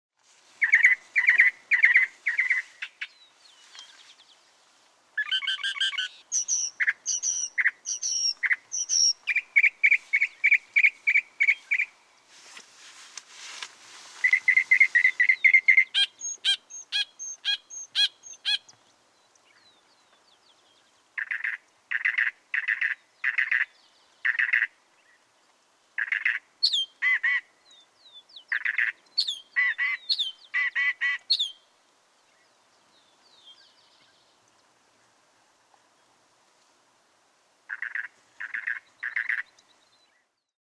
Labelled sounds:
Patagonian Mockingbird (Mimus patagonicus)
- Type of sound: song
- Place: Sierra Baguales, XII Regiòn, Chile
- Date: 2018-12-14 06:30